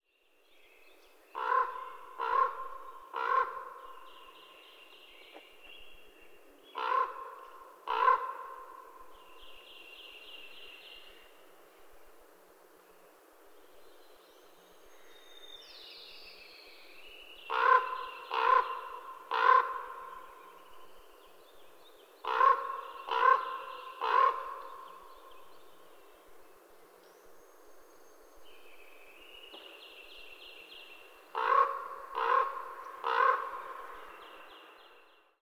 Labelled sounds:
Northern Raven (Corvus corax)
- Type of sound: call
- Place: King's Hill Summit, Lewis and Clark NF, Montana, United States
- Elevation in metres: 2250
- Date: 2007-06-24 07:15